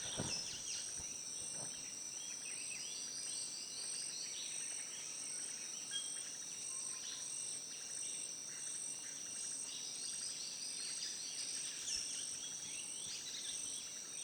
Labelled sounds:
Red-crowned Malimbe (Malimbus coronatus)
- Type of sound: call
- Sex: male
- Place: Djomo, Bayanga, Sangha-Mbare, Central African Republic
- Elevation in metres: 380
- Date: 2020-12-20 08:30
- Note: 2 calls 1 at the very beginning and 1 at around 10 seconds in